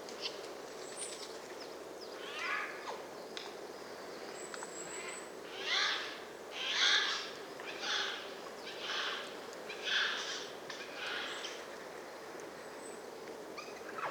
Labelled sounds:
Eurasian Jay (Garrulus glandarius)